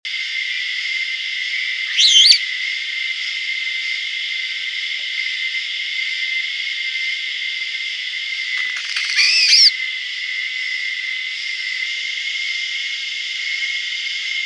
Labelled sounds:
Golden Bowerbird (Prionodura newtoniana)
- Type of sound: call
- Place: Mount Hypipamee NP, Atherton Tableland Qld, Australia
- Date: 2011-12-26 09:13
- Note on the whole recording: Display at bower